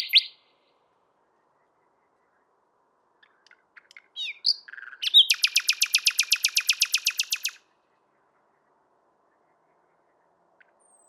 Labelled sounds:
Common Nightingale (Luscinia megarhynchos)
- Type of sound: song